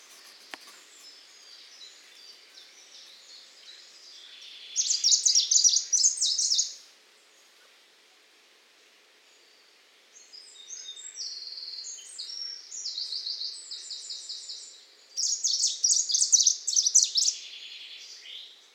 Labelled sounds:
Green Warbler (Phylloscopus nitidus)
- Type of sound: song
- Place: De Cocksdorp, Texel, Noord-Holland, Netherlands
- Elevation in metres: 0
- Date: 2020-06-10 09:00